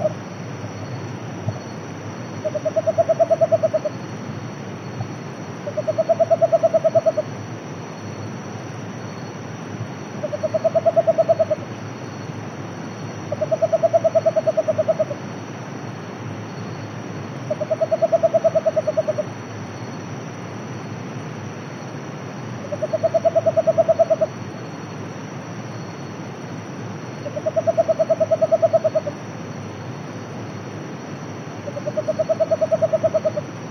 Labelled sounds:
Tropical Screech Owl (Megascops choliba)
- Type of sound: Different song